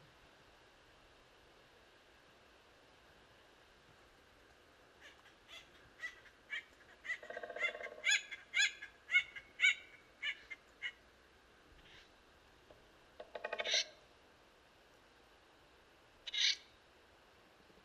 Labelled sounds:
Acorn Woodpecker (Melanerpes formicivorus)